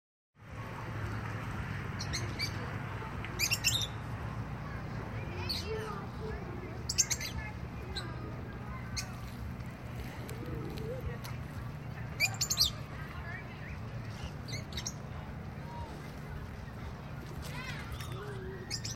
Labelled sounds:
Rosy-faced Lovebird (Agapornis roseicollis)
- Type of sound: call
- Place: Kiwanis Park, United States
- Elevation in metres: 360
- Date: 2016-01-16 13:00